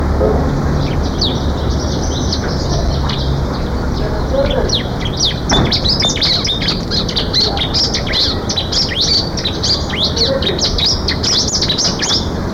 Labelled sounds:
Bar-winged Prinia (Prinia familiaris)
- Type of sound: song
- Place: Kuta Beach, Bali, Indonesia
- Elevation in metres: 10
- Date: 1997-08-17
- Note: Hotel noises in background